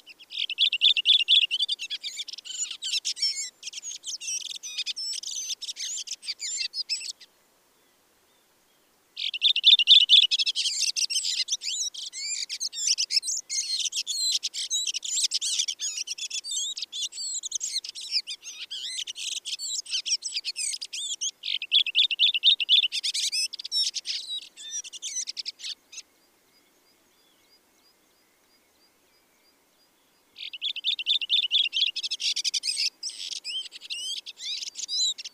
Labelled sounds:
Redwing (Turdus iliacus)
- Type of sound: song